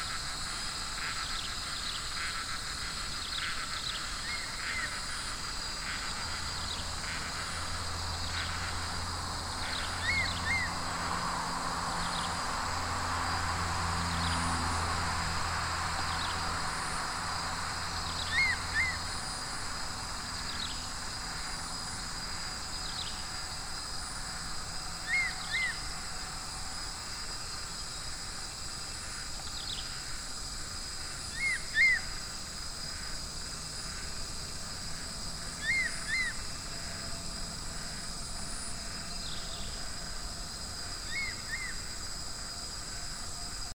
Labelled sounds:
Crested Serpent Eagle (Spilornis cheela)
- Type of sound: call